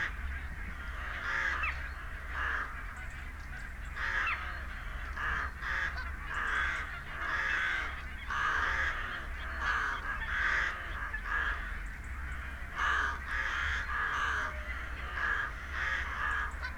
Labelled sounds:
Rook (Corvus frugilegus)